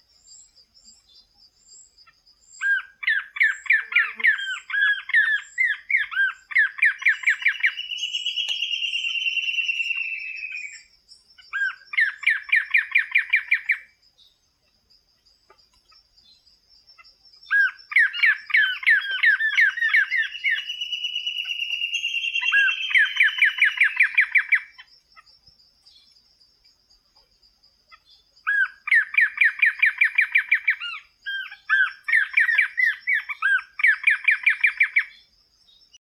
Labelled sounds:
Blackish Antbird (Cercomacroides nigrescens)
- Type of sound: song